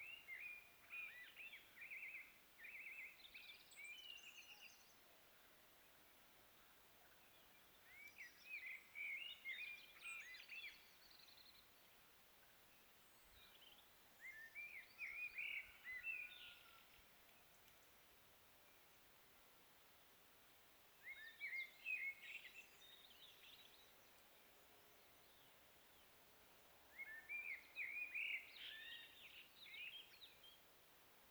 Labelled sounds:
Common Blackbird (Turdus merula)